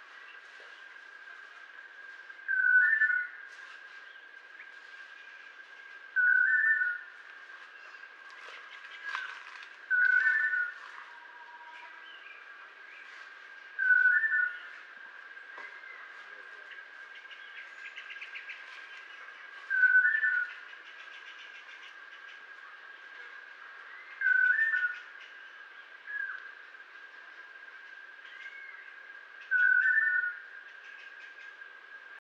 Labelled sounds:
Long-tailed Manakin (Chiroxiphia linearis)
- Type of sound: call